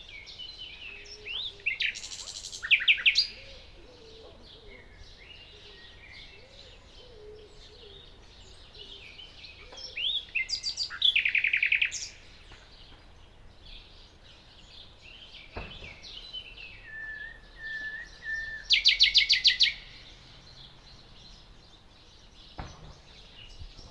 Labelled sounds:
Common Nightingale (Luscinia megarhynchos)
- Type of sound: song